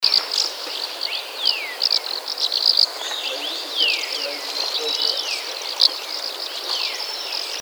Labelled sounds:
Asian House Martin (Delichon dasypus)
- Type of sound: flight call
- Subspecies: nigrimentale
- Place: Dasyeushan Forest Reserve (upper section), Taiwan
- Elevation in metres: 2400
- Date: 2014-05-30 15:29
- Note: Same birds as on XC188424